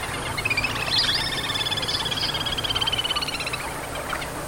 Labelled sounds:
Little Grebe (Tachybaptus ruficollis)
- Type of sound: call
- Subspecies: albescens
- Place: Sigiriya forest, Sri Lanka
- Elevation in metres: 200
- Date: 2014-12-10 16:00